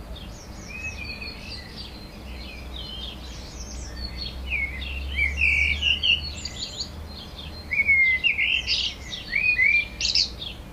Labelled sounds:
Common Blackbird (Turdus merula)
- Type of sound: song